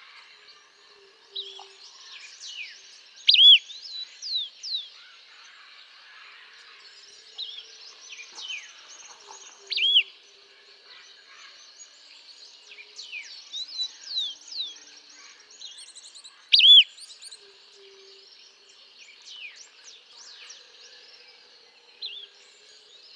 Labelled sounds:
Small-billed Elaenia (Elaenia parvirostris)